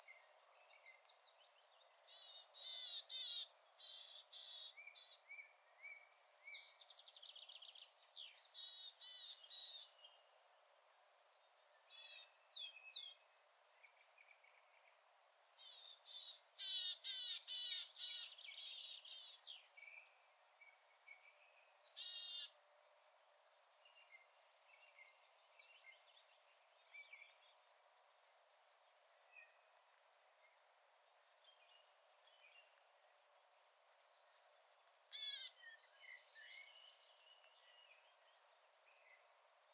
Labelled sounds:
Willow Tit (Poecile montanus)
- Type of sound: call
- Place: Oder-Spree (near Spreenhagen), Brandenburg, Germany
- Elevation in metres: 40
- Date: 2022-06-26 04:51